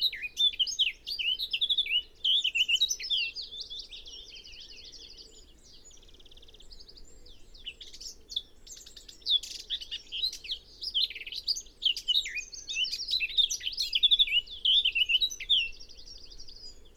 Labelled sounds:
Willow Warbler (Phylloscopus trochilus)
- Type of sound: song